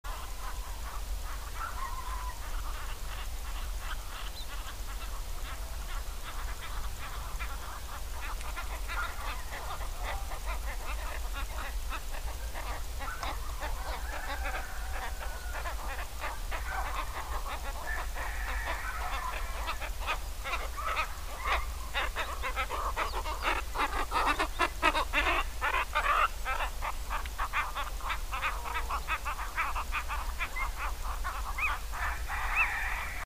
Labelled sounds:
Western Cattle Egret (Bubulcus ibis)
- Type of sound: flight call
- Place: espartinas, sevilla, andalucía, Spain
- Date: 2017-01-20